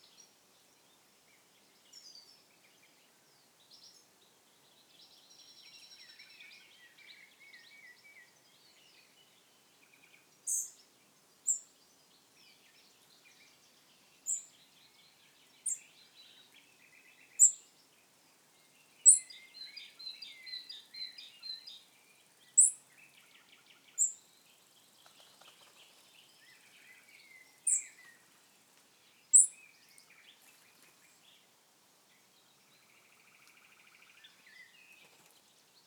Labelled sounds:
Spotted Flycatcher (Muscicapa striata)
- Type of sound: song